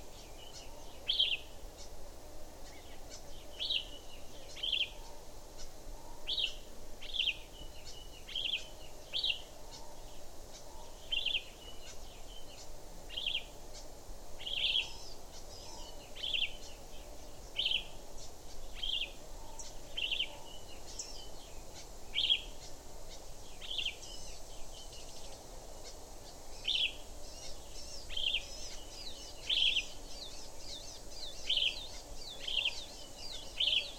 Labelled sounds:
Sombre Greenbul (Andropadus importunus)
- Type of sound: song